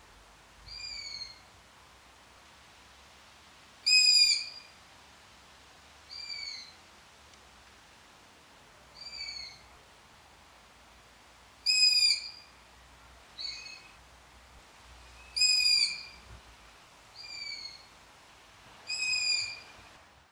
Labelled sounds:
Long-eared Owl (Asio otus)
- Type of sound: begging call
- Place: Arrondissement d'Avranches (near Vains), Manche, Normandy, France
- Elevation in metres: 20
- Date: 2023-06-06 23:52